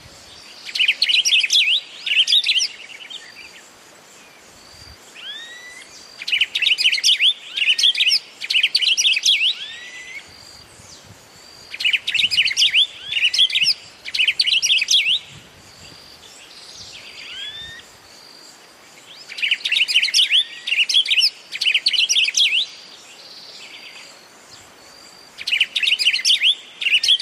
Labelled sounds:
Black-throated Saltator (Saltatricula atricollis)
- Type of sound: song
- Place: Bambuí, Minas Gerais, Brazil
- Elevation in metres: 700
- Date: 2013-05-04 17:00